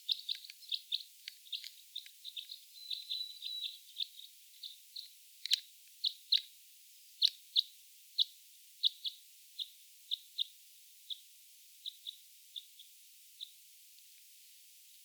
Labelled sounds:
Red Crossbill (Loxia curvirostra)
- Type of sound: flight call
- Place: Gmina Piwniczna-Zdrój (near Wierchomla Mała), nowosądecki, Małopolskie, Poland
- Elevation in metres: 800
- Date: 2021-03-06 09:00